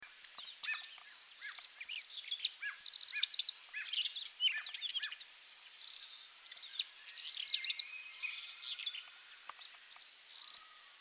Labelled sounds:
Brown Accentor (Prunella fulvescens)
- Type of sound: song
- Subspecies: dahurica
- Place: Baga Bogt, Baruunbayan-Ulaan, Övörkhangai, Mongolia
- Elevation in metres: 2450
- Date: 2017-05-27 06:26